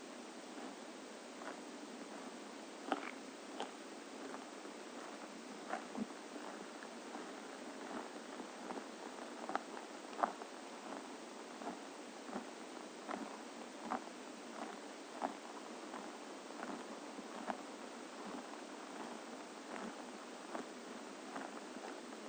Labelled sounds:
Tawny Owl (Strix aluco)
- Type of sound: call